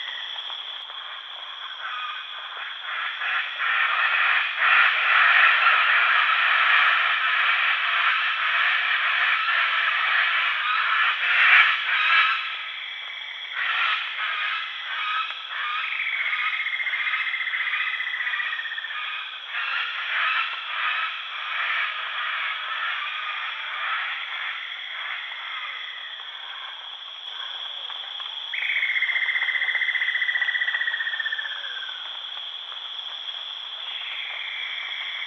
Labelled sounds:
Red-breasted Paradise Kingfisher (Tanysiptera nympha)
- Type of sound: song